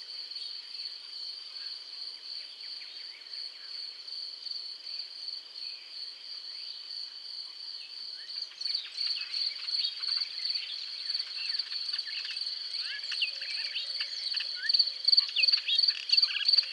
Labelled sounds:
Hooded Oriole (Icterus cucullatus)